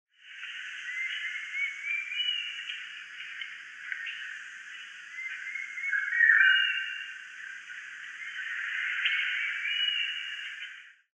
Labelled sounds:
Changeable Hawk-Eagle (Nisaetus cirrhatus)
- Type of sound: call
- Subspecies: andamanensis
- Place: Mount Harriet NP, South Andaman County, Andaman and Nicobar Islands, India
- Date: 2017-04-23 9:00